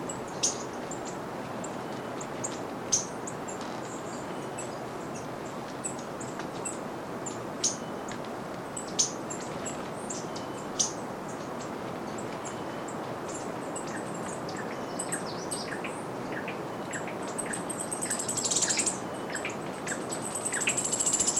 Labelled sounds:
Emerald-bellied Puffleg (Eriocnemis aline)
- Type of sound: song